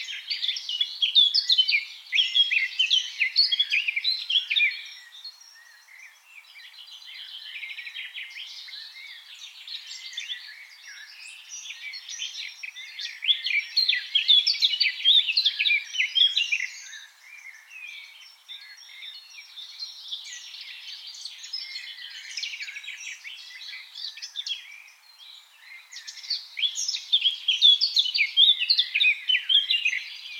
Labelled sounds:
Eurasian Blackcap (Sylvia atricapilla)
- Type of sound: song